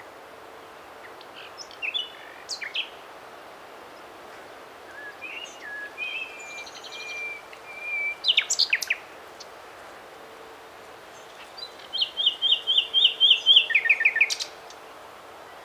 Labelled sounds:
Common Nightingale (Luscinia megarhynchos)
- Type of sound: song